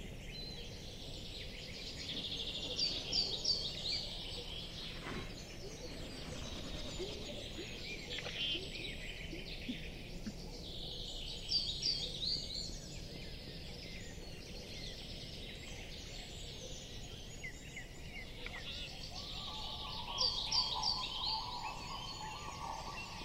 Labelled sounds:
Water Rail (Rallus aquaticus)